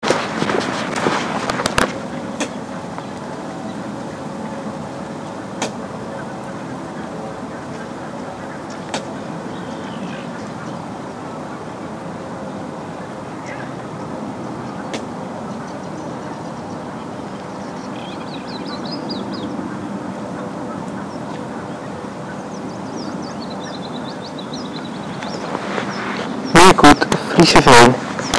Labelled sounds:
Eurasian Coot (Fulica atra)
- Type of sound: call
- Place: Friesche Veen, Groningen, Netherlands
- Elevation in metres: 0
- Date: 2013-04-24 10:30